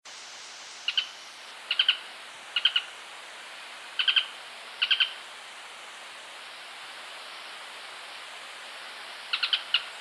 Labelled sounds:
Dusky Antbird (Cercomacroides tyrannina)
- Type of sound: call, duet, song
- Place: Rio Curiaú, Macapá, Amapá, Brazil
- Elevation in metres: 15
- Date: 1996-11-19 6:20